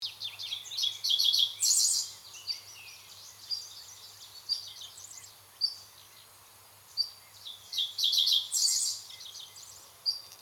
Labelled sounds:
Dickcissel (Spiza americana)
- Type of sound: song
- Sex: male
- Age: adult
- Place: Tama (near Burlington), Des Moines, Iowa, United States
- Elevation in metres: 220
- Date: 2023-07-30 09:00
- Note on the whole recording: About 10m away on edge of tallgrass prairie